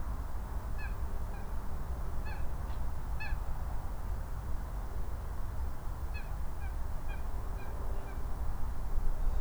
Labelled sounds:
Eurasian Coot (Fulica atra)
- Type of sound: nocturnal flight call
- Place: Arrondissement de la Rochelle (near Saint-Xandre), Charente-Maritime, Nouvelle-Aquitaine, France
- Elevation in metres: 10
- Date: 2023-02-16 19:30